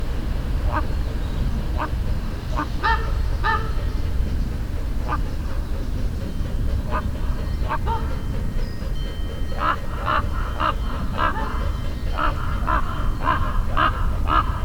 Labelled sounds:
Northern Raven (Corvus corax)
- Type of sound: call
- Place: Pouzac, Hautes-Pyrénées, Languedoc-Roussillon Midi-Pyrénées, France
- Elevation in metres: 650
- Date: 2016-10-15 10:30
- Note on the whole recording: Recorded with Tascam DR05 and amplified parabole Wildtronics, mono model - Normalized with Audacity - 65 - POUZAC, en vol, le 15 octobre 2016. Flying